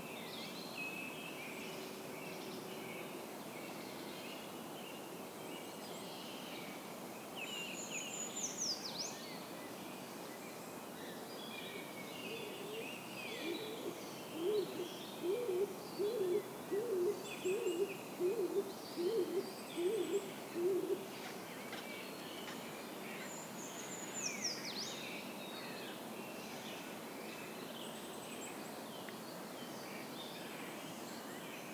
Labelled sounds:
Stock Dove (Columba oenas)
- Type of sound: song